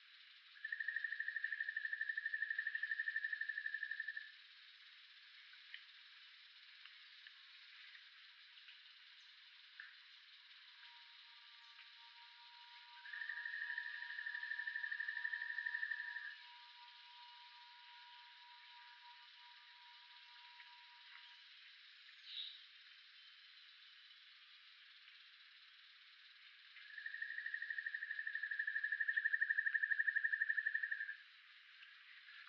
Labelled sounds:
White-necked Puffbird (Notharchus hyperrhynchus)
- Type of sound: song
- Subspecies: hyperrhynchus
- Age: adult
- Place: Desvelo, near Pampa San Lorenzo, Beni, Bolivia
- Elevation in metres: 150
- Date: 2023-10-18 11:10